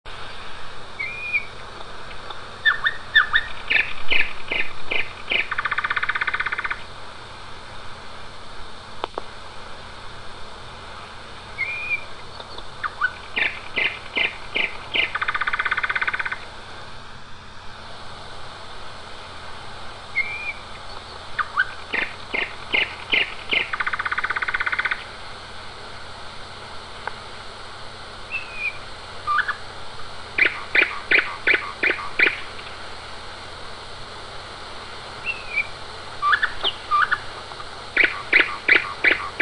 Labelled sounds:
Thrush Nightingale (Luscinia luscinia)
- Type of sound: song
- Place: Ooij, Ubbergen, Gelderland, Netherlands
- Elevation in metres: 10
- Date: 2003-05-12 22:30